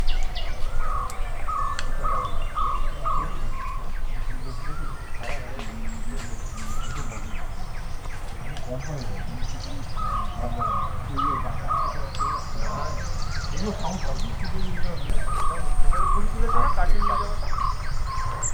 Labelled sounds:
Jungle Owlet (Glaucidium radiatum)
- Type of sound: call
- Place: Kankrajhore, India
- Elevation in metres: 260
- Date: 2023-03-19 11:30
- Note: Heard in a wooded area. Bird previously seen in the same area but not at the time of recording